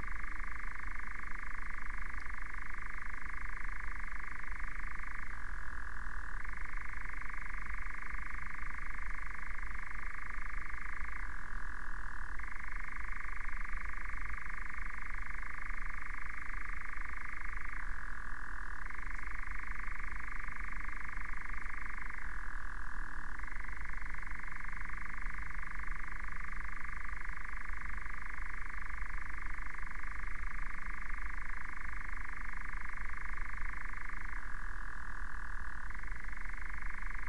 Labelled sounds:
European Nightjar (Caprimulgus europaeus)
- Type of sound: song